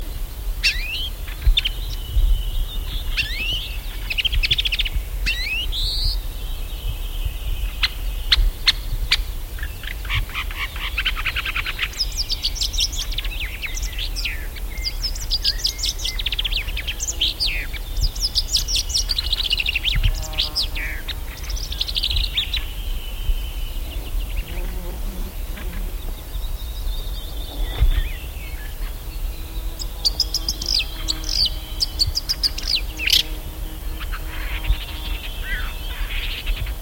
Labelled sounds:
Red-backed Shrike (Lanius collurio)
- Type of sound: song
- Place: Pehtsalo, Laitila, Southwest Finland, Finland
- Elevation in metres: 30
- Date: 2014-05-29 07:00